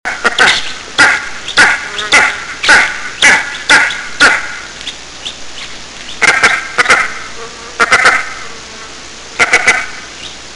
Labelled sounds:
Spanish Imperial Eagle (Aquila adalberti)
- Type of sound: imitation
- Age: adult
- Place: Montes de Toledo (near Los Yébenes), Toledo, Castilla-La Mancha, Spain
- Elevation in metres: 100
- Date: 2020-09-03 12:00